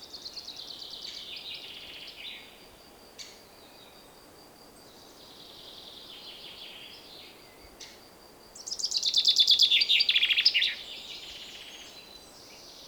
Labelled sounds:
Common Chaffinch (Fringilla coelebs)
- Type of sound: song